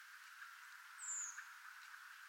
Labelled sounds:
Redwing (Turdus iliacus)
- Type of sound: nocturnal flight call
- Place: Arrondissement de Compiègne (near Candor), Oise, Hauts-de-France, France
- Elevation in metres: 70
- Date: 2022-10-04 07:04
- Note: Nocmig : enregistreur Zoom H5, micros omnidirectionnels (stéréo), high pass filter 1000 Hz Habitat : village, openfields, boisements SNR : 13 dB (ISO/ITU)